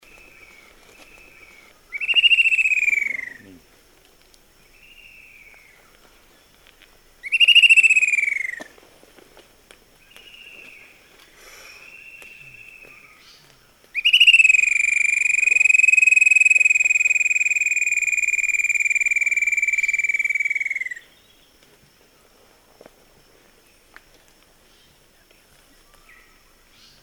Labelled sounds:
Yellow-billed Kingfisher (Syma torotoro)
- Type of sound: song
- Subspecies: torotoro
- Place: Varirata National Park, Central Province, Papua New Guinea
- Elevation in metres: 850
- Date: 2007-06-19 13:12
- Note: With a second bird in the background